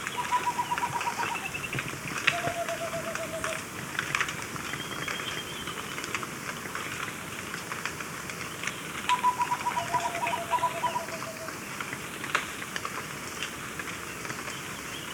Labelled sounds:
White-throated Screech Owl (Megascops albogularis)
- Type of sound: duet